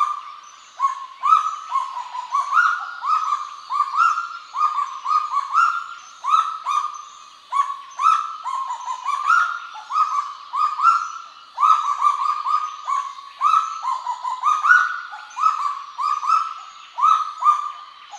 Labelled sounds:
Kagu (Rhynochetos jubatus)
- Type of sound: song